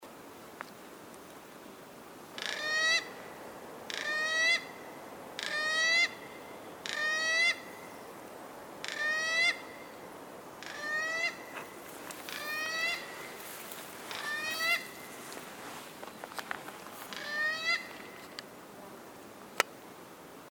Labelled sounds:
Black-billed Mountain Toucan (Andigena nigrirostris)
- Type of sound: call
- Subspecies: spilorhynchus
- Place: Camino a las Torres - La Ruidosa, Colombia
- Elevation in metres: 2200
- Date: 2021-01-18 11:30